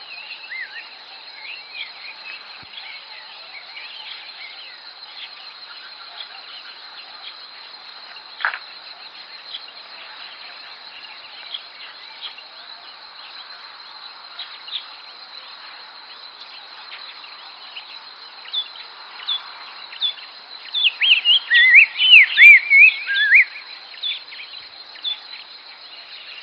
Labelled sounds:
Black-crowned Tchagra (Tchagra senegalus)
- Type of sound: song